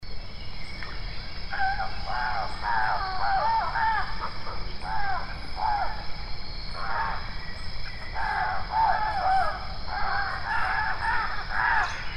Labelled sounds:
Red-throated Caracara (Ibycter americanus)
- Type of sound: song
- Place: Reserva La Forzosa (Vereda Roble arriba), Anori, Antioquia, Colombia
- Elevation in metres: 1800
- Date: 2000-06-03 15:00